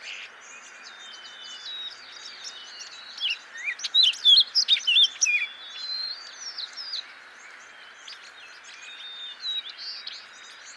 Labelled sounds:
Orchard Oriole (Icterus spurius)
- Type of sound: song